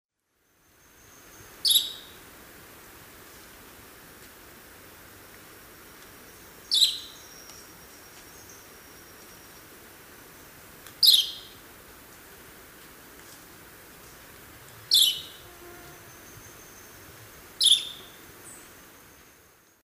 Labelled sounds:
Spotted Woodcreeper (Xiphorhynchus erythropygius)
- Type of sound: call
- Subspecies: aequatorialis
- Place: Esmeraldas: Río Negro Chico, S of Alto Tambo, Ecuador
- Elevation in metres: 1100